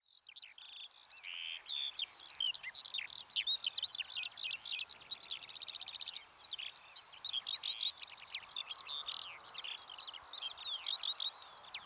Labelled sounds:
Eurasian Skylark (Alauda arvensis)
- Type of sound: song
- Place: Ludwigsburg (near Eberdingen), Stuttgart, Baden-Württemberg, Germany
- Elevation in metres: 380
- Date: 2019-03-31 12:34
- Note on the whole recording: In flight over farmland. Windy. High-pass filter 1000 Hz 12 dB, volume +10 dB